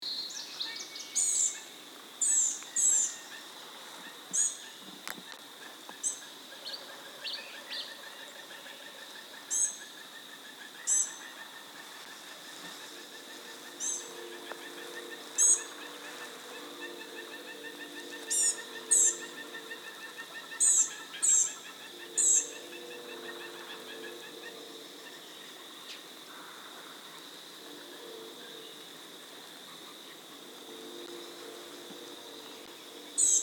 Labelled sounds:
Blue-grey Gnatcatcher (Polioptila caerulea)
- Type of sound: call
- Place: Lake Mariah State Park, Wright County, Minnesota, United States
- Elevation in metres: 300
- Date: 2019-05-12 06:22